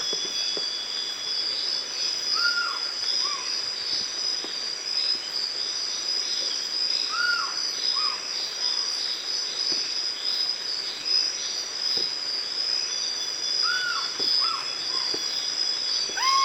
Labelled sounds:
Moluccan Owlet-nightjar (Aegotheles crinifrons)
- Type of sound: song